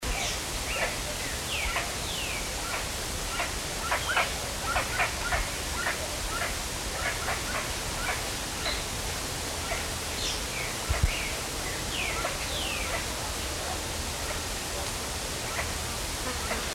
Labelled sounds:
Colombian Chachalaca (Ortalis columbiana)
- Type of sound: alarm call
- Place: Finca La Magnolia, Corregimiento Totumo, Ibague, Tolima, Colombia
- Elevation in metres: 1000
- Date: 1999-08-08 12:10